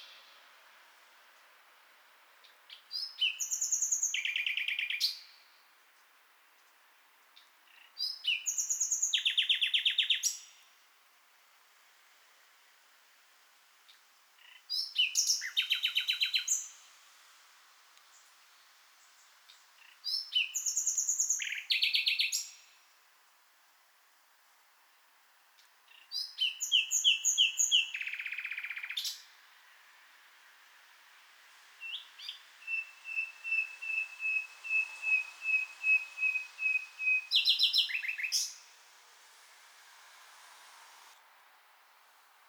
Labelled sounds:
Common Nightingale (Luscinia megarhynchos)
- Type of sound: song